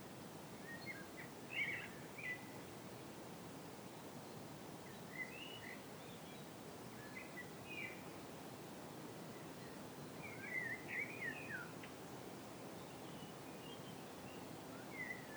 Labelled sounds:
Common Blackbird (Turdus merula)
- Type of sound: song